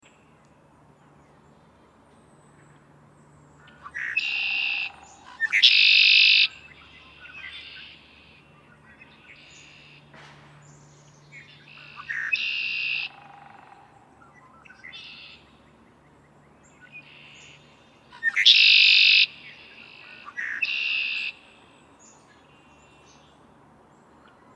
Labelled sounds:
Red-winged Blackbird (Agelaius phoeniceus)
- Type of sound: call
- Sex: male
- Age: adult
- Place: Beaver Brook Great Meadow, Hollis, Hillsborough County, New Hampshire, United States
- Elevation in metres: 60
- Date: 2020-02-29 10:30